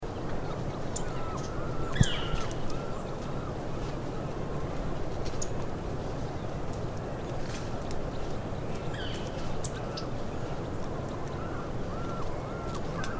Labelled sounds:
Townsend's Warbler (Setophaga townsendi)
- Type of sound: call
- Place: Rocky Point Bird Observatory, Metchosin, Vancouver Island, BC, Canada
- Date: 2012-09-20 07:21